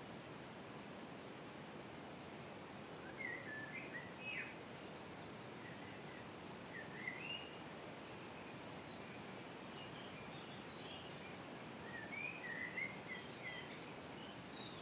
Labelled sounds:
Eurasian Golden Oriole (Oriolus oriolus)
- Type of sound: song